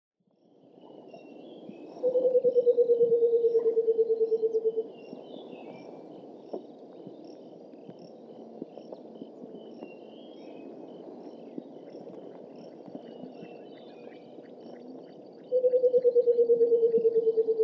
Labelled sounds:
White-browed Coucal (Centropus superciliosus)
- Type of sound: song
- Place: Entrance road Nyika NP, Malawi
- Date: 2017-12-12 06:30